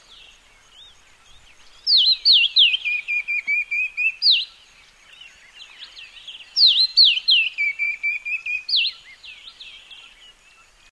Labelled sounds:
White-browed Scrub Robin (Cercotrichas leucophrys)
- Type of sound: song